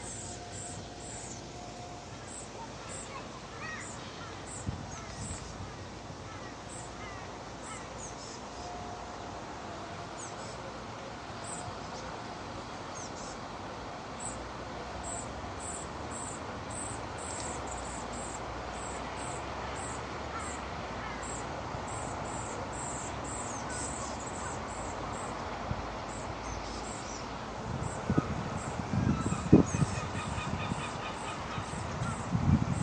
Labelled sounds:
European Pied Flycatcher (Ficedula hypoleuca)
- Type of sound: begging call